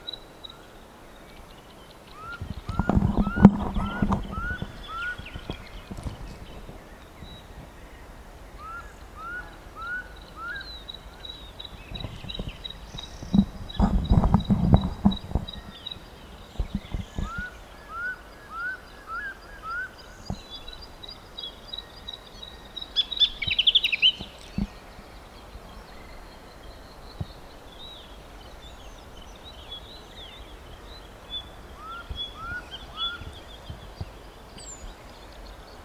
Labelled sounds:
Common Scimitarbill (Rhinopomastus cyanomelas)
- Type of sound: call